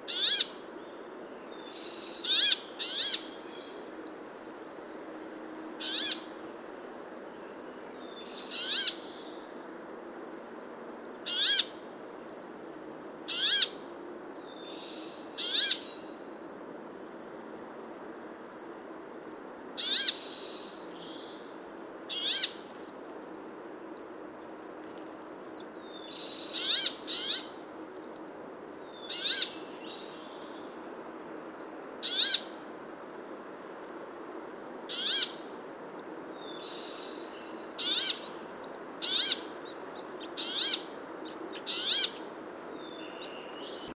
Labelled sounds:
Brambling (Fringilla montifringilla)
- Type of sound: alarm call